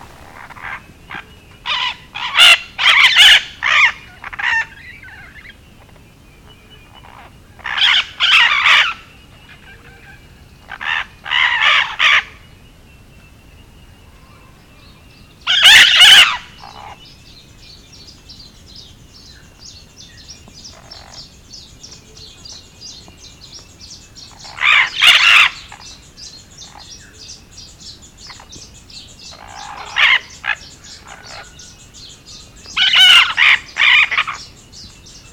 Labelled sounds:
Scarlet-fronted Parakeet (Psittacara wagleri)
- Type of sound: flight call
- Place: San Lorenzo road, Santa Marta mountains, Magdalena, Colombia
- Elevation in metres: 2200
- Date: 2016-04-04 07:30